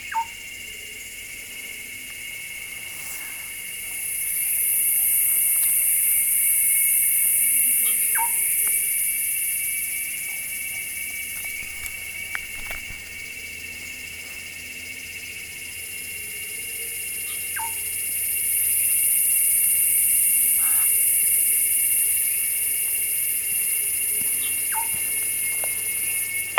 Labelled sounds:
Black-bellied Wren (Pheugopedius fasciatoventris)
- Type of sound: call